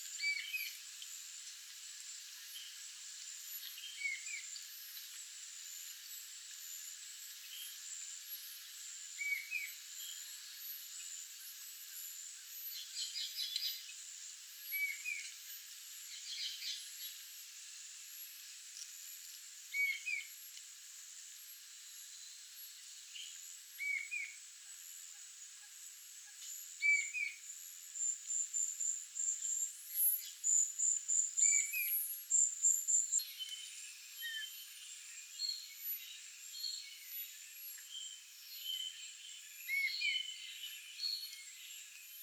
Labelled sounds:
Peruvian Warbling Antbird (Hypocnemis peruviana)
- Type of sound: call
- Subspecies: peruviana
- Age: adult
- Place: Área Protegida y Reserva Natural Aquicuana, near Riberalta, Bolivia
- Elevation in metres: 140
- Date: 2023-10-20 09:37
- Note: under two meters in roadside shrubbery, call very much like Yellow-crowned Tyrannulet (of the canopy); see XC675875 Jacob Wijpkema